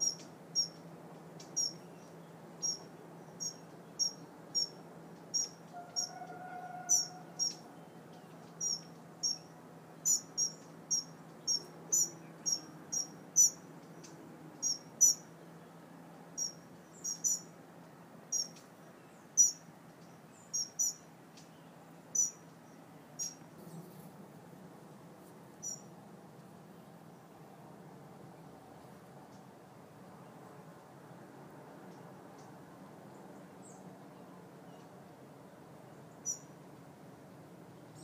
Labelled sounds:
Dunnock (Prunella modularis)
- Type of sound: call